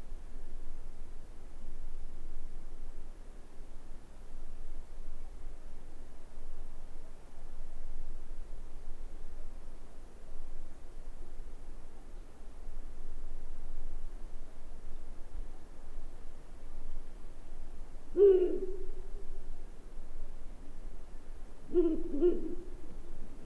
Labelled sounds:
Ural Owl (Strix uralensis)
- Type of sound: song